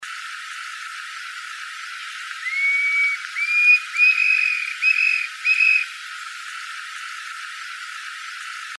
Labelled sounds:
Coppery-chested Jacamar (Galbula pastazae)
- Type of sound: song
- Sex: female
- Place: Florencia, Caquetá, Colombia
- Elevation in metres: 1400
- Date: 2020-06-25 11:00
- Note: open areas